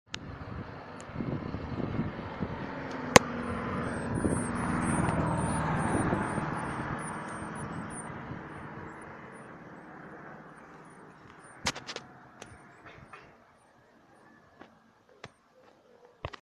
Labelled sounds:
Eurasian Blue Tit (Cyanistes caeruleus)
- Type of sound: chicks
- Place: Saint-Quay-Portrieux, Côtes-d'Armor, Bretagne, France
- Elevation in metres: 40
- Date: 2017-05-10 17:00